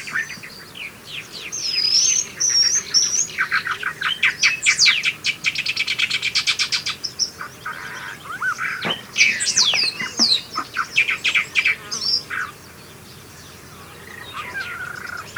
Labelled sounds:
Long-tailed Mockingbird (Mimus longicaudatus)
- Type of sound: song